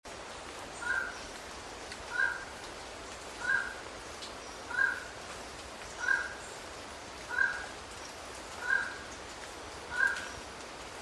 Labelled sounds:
Highland Tinamou (Nothocercus bonapartei)
- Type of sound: song
- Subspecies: plumbeiceps
- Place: Sector El Zarza, Cordillera del Cóndor (Zamora Chinchipe), Ecuador
- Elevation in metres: 1500
- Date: 2012-11-01 10:00
- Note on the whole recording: Paper REO